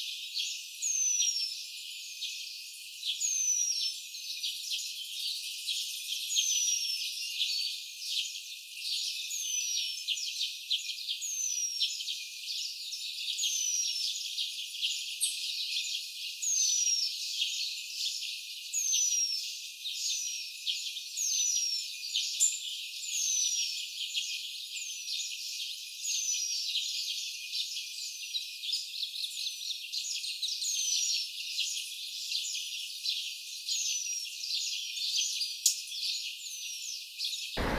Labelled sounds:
Eurasian Penduline Tit (Remiz pendulinus)